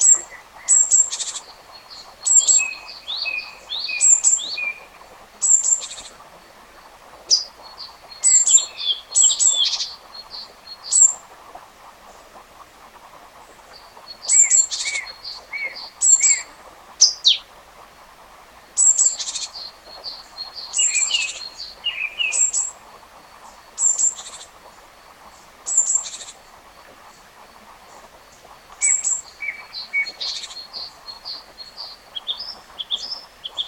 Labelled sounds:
Great Tit (Parus major)
- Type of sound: call